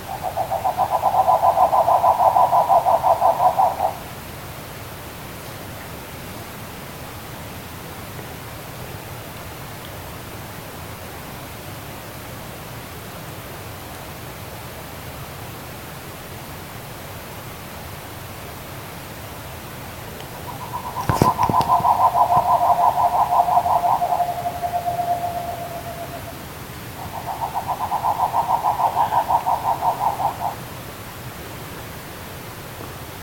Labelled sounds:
Long-tufted Screech Owl (Megascops sanctaecatarinae)
- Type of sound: song